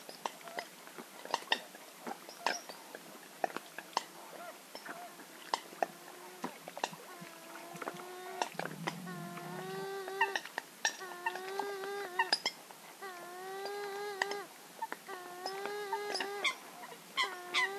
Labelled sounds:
Eurasian Coot (Fulica atra)
- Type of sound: call
- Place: La Puebla del Río, Sevilla, Andalucía, Spain
- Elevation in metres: 20
- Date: 2016-02-03 01:30
- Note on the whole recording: The birds were in a large but shallow pond, with plenty of aquatic vegetation on the shores. The main bird on this recording is the eurasian coot. Others are for example: Purple swamphen (Porphyrio porphyrio) 0:09, 2:27 Red Knobbed coot (Fulica cristata) 0:25, 2:16.44 Little owl (Athene noctua) 3:10